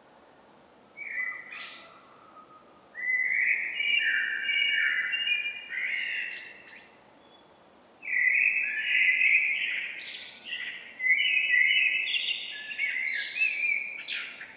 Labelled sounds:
Common Blackbird (Turdus merula)